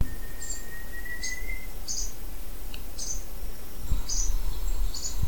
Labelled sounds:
Pallid Spinetail (Cranioleuca pallida)
- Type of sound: call
- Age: adult
- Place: Serra da Bocaina, São José do Barreiro, São Paulo, Brazil
- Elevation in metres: 1300
- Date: 2021-09-24 15:42